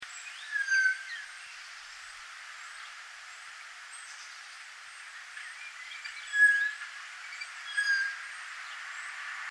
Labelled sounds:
Eurasian Jay (Garrulus glandarius)
- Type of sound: call
- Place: Mława (near Mlawa), Mława County, Masovian Voivodeship, Poland
- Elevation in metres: 140
- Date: 2013-05-29 15:00